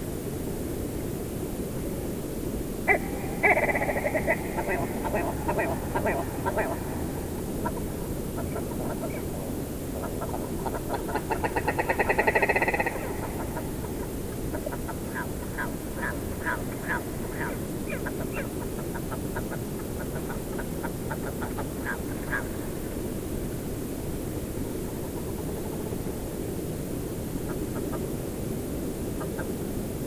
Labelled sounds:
Willow Ptarmigan (Lagopus lagopus)